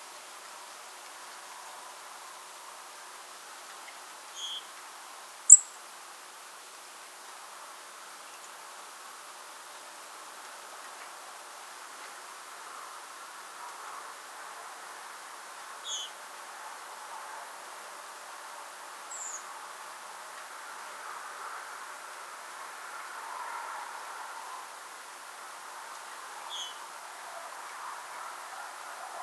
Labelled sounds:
Redwing (Turdus iliacus)
- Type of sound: aberrant, flight call, nocturnal flight call
- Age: adult
- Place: Ida Gerhard, Netherlands
- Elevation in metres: 10
- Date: 2020-11-04 03:24